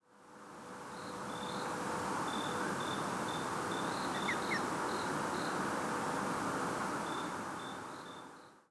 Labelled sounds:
Common Greenshank (Tringa nebularia)
- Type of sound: call, nocturnal flight call
- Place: Tianlin Community, Shanghai, China
- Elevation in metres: 10
- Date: 2022-11-14 03:50